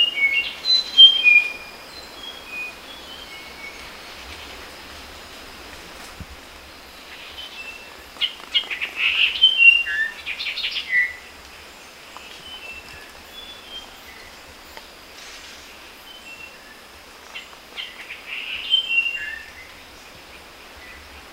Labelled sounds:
Brown-throated Wattle-eye (Platysteira cyanea)
- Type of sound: song